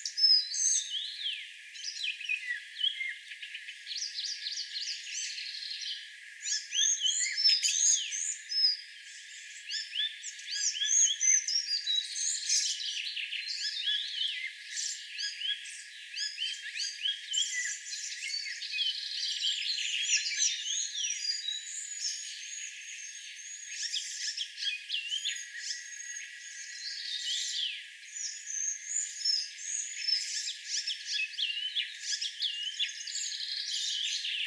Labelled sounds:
Collared Flycatcher (Ficedula albicollis)